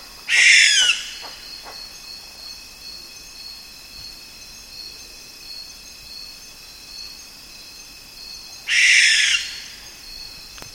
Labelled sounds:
Sulawesi Masked Owl (Tyto rosenbergii)
- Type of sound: call